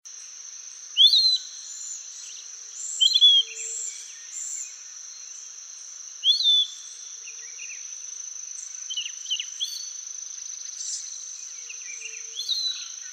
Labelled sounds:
Piratic Flycatcher (Legatus leucophaius)
- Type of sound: song
- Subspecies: variegatus
- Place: Paval, Chiapas, Mexico
- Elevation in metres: 500
- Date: 2015-03-29 08:23
- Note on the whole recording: interval shortened at 0:29 and 1:27